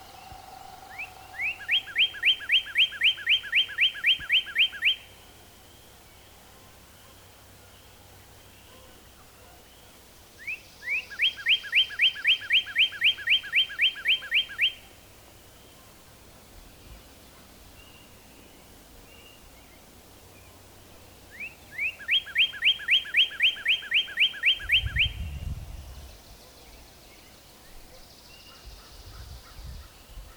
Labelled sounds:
Northern Cardinal (Cardinalis cardinalis)
- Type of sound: song